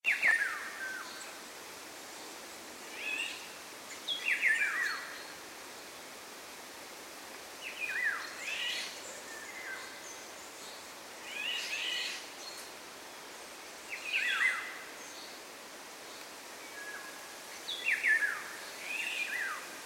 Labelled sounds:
Eurasian Golden Oriole (Oriolus oriolus)
- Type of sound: call, song
- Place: Quinçay, Vienne, Poitou-Charentes, France
- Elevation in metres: 140
- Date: 2010-06-14 18:00